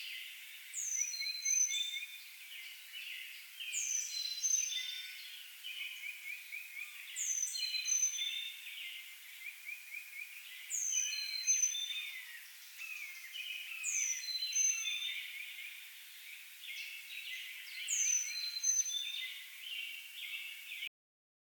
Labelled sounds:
Carolina Chickadee (Poecile carolinensis)
- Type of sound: song
- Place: Hendrix Habitat - Fairview, Williamson County, Tennessee, United States
- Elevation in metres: 260
- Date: 2020-06-01 05:30